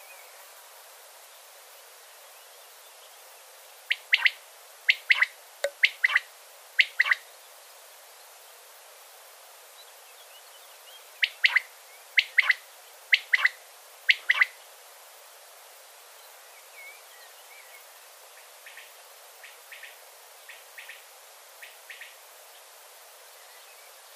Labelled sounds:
Common Quail (Coturnix coturnix)
- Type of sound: song